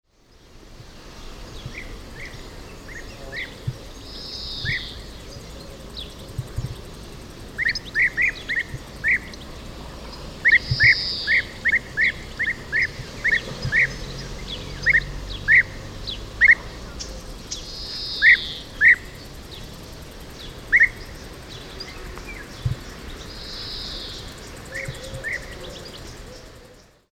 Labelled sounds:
European Bee-eater (Merops apiaster)
- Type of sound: call
- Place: Aguaviva de la Vega, Soria, Castilla y León, Spain
- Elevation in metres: 950
- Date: 2020-07-23 09:00
- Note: Passing flock